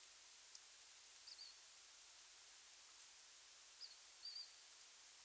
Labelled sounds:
Eurasian Coot (Fulica atra)
- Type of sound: nocturnal flight call
- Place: Nyköping Municipality, Södermanlands län, Sweden
- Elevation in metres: 30
- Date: 2023-04-06 22:53